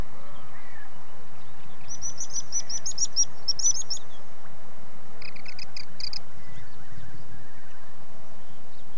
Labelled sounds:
Common Sandpiper (Actitis hypoleucos)
- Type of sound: call
- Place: Derrynafinnia, County Cork, Ireland
- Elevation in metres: 0
- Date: 2021-07-17 06:00